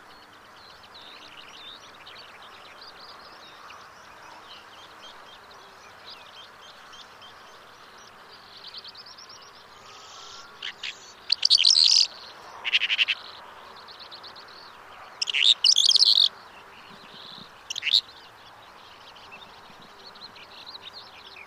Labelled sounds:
Calandra Lark (Melanocorypha calandra)
- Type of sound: song